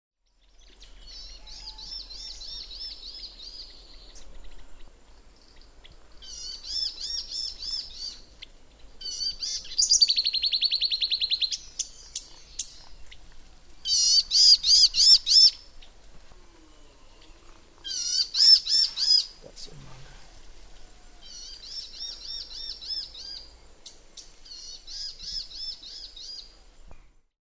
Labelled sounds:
Souimanga Sunbird (Cinnyris sovimanga)
- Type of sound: call, song
- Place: Ankarafantsika NP, Mahajanga, Madagascar
- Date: 2012-10-10 07:00